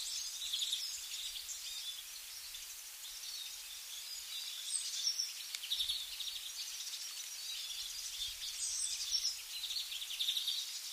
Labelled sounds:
European Greenfinch (Chloris chloris)
- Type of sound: call